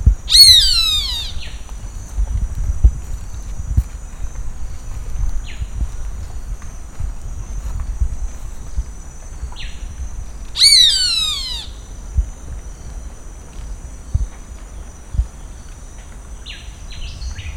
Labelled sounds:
Roadside Hawk (Rupornis magnirostris)
- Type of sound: call